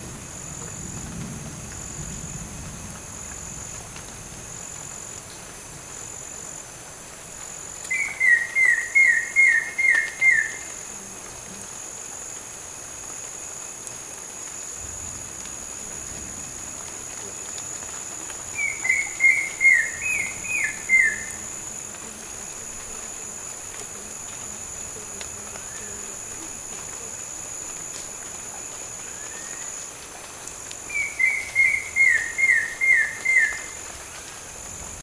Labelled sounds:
White-shouldered Antbird (Percnostola melanoceps)
- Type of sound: song